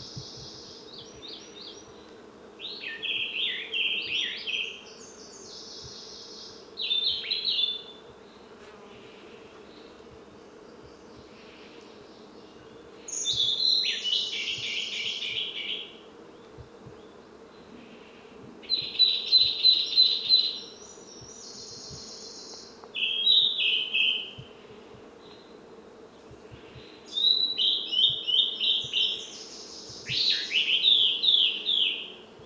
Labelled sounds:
Blue-and-white Flycatcher (Cyanoptila cyanomelana)
- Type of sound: song